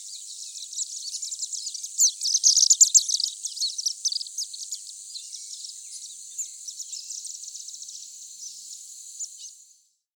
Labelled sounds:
Costa Rican Swift (Chaetura fumosa)
- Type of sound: call